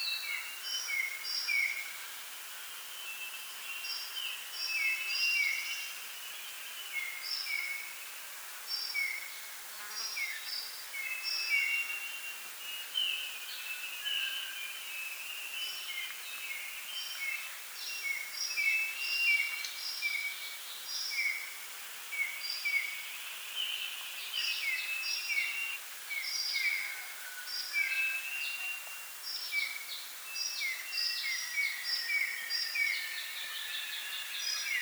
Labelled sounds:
Dusky Tit (Melaniparus funereus)
- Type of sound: call